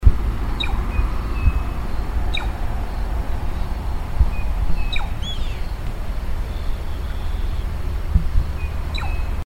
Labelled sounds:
Plush-crested Jay (Cyanocorax chrysops)
- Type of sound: song
- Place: Cafelândia, São Paulo, Brazil
- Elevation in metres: 480
- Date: 2010-11-30 17:00